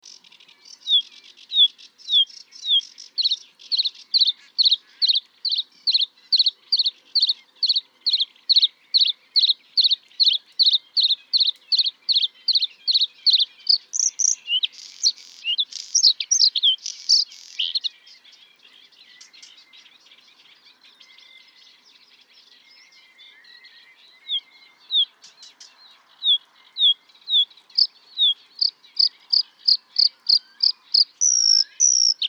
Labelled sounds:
Bluethroat (Luscinia svecica)
- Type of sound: song
- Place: De Blankaart, Diksmuide, West-Vlaanderen, Belgium
- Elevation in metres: 0
- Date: 2019-05-12